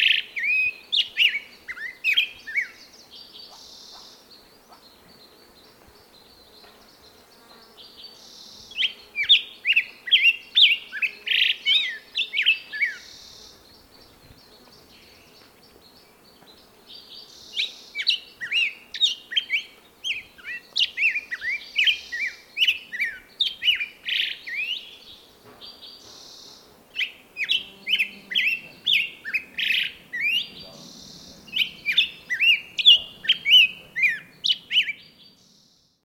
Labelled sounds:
Black-headed Grosbeak (Pheucticus melanocephalus)
- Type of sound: song